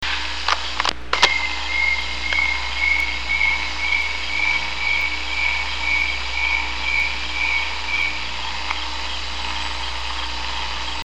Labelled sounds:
Little Tinamou (Crypturellus soui)
- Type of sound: song
- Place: Brazil Parque Dois Irmãos, Recife, Pernambuco, Brazil
- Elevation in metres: 0
- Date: 2005-03-19 7:00